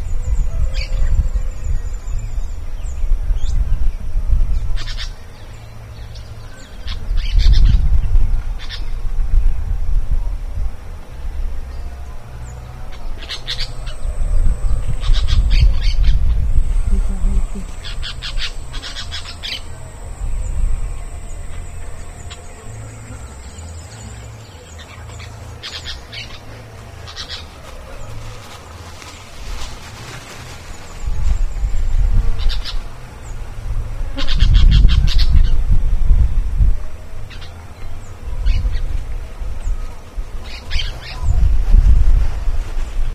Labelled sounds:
Orange-chinned Parakeet (Brotogeris jugularis)
- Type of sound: song